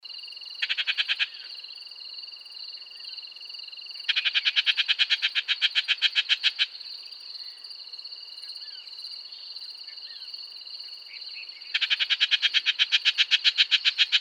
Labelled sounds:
Bullock's Oriole (Icterus bullockii)
- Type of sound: song
- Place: Portal, Arizona, United States
- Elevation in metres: 1400
- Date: 2014-07-15 04:43
- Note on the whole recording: same adult male as usual in mesquites at dawn, giving mostly a rattle series this morning with three songs interspersed, the songs closer to day song than dawn song, but in between